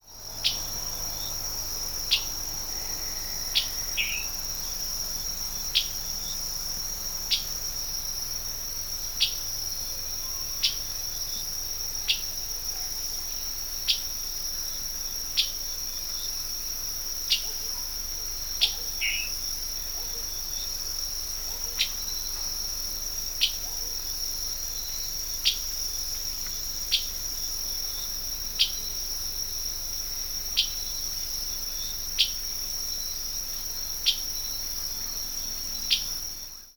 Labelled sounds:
Scarlet Tanager (Piranga olivacea)
- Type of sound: call
- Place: Arutam community, Ecuador
- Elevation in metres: 950
- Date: 2015-02-11 18:00
- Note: Many thanks to Dan Lane for the identification! In an open area (gardens). Same bird as XC216609 and XC216610 Sennheiser ME66 + K6 + FEL 3.5 MX + Sony PCM-M10; low-cut filter (1 500 Hz, 6 dB), fade in/out with Audacity